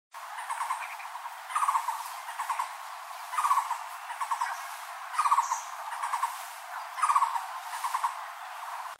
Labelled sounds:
Taiwan Barbet (Psilopogon nuchalis)
- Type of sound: song
- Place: Academia Sinica (near Taipei), Taipei City, Taiwan
- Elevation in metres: 20
- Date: 2018-03-28 09:00